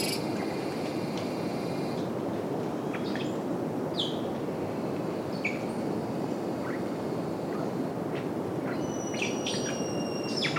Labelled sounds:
Red-bellied Grackle (Hypopyrrhus pyrohypogaster)